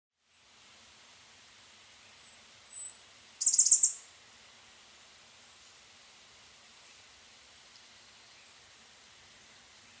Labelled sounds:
Blackburnian Warbler (Setophaga fusca)
- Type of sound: song
- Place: Cutler Coast Unit Preserve, Cutler, Washington County, Maine, United States
- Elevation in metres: 30
- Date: 2012-05-23 11:57